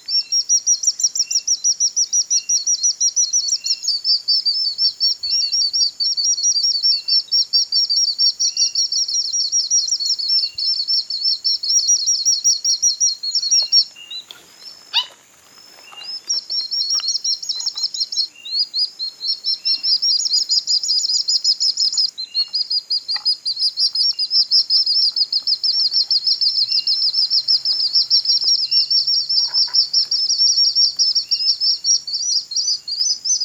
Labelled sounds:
Least Grebe (Tachybaptus dominicus)
- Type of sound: call, hatchling or nestling
- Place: Santa Rita do Novo Destino, Goiás, Chácara Jayrson, Brazil
- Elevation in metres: 500
- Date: 2022-04-22 9:51